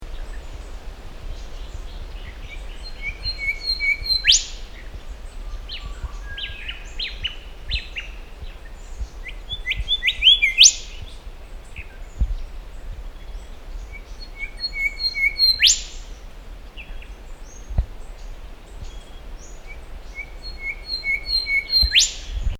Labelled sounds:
Australian Golden Whistler (Pachycephala pectoralis)
- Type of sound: song
- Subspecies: youngi
- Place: Mogo Creek, Yengo National Park, New South Wales, Australia
- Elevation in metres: 240